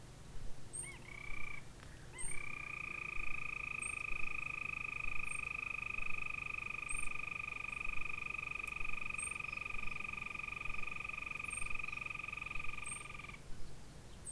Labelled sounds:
Pale-bellied Tapaculo (Scytalopus griseicollis)
- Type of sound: call, song
- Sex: male
- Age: adult
- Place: Reserva Guaquira, Vereda Pueblo Nuevo, Ubaque, Cundinamarca, Colombia
- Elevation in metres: 2800
- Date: 2020-01-06 07:30
- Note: Same male as XC558140 but three minutes later giving another song (longer) perhaps also as a territorial advertisement